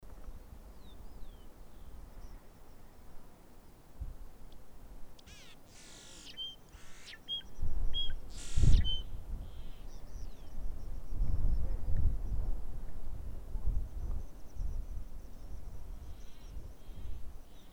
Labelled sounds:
Black-hooded Sierra Finch (Phrygilus atriceps)
- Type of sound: song
- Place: Rio Seco, Yavi, Jujuy, Argentina
- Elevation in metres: 3500
- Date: 2012-02-14 16:00